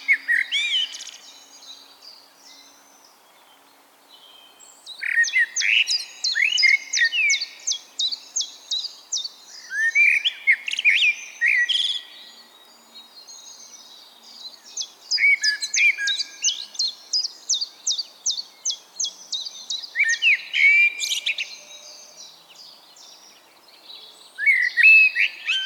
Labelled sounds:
Common Blackbird (Turdus merula)
- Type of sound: song